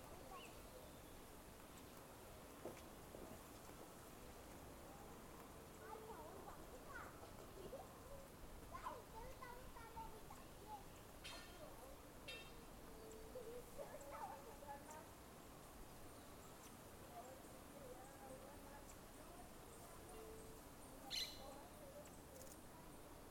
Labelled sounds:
Orange-chinned Parakeet (Brotogeris jugularis)
- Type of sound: call